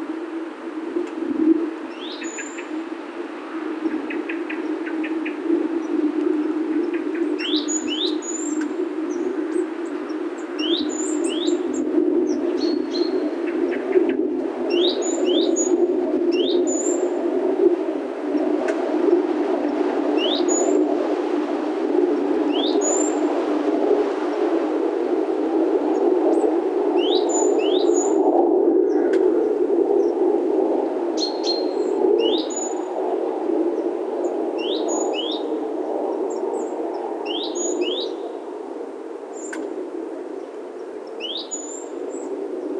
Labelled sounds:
Great Tit (Parus major)
- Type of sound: call